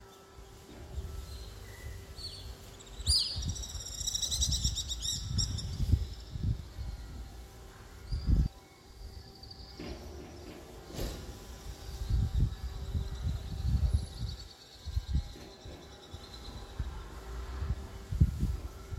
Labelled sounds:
Alpine Swift (Tachymarptis melba)
- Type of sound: flight call
- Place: San Giovanni in Fiore, Provincia di Cosenza, Calabria, Italy
- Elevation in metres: 950
- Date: 2020-08-23 10:17